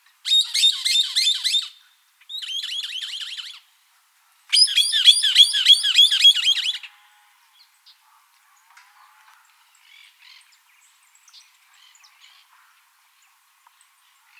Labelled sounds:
Scimitar-billed Woodcreeper (Drymornis bridgesii)
- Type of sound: song
- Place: José de la Quintana, Santa María, Córdoba, Argentina
- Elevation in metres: 500
- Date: 2023-07-28 18:00